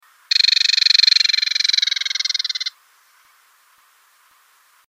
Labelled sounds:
Merida Wren (Cistothorus meridae)
- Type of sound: call
- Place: El Aguila pass, Mérida, Venezuela
- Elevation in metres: 4000
- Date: 2009-02-09